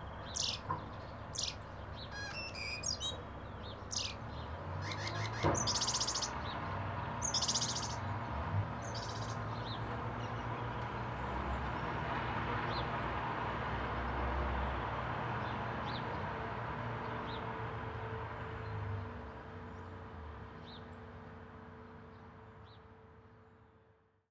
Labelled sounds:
Common Blackbird (Turdus merula)
- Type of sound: song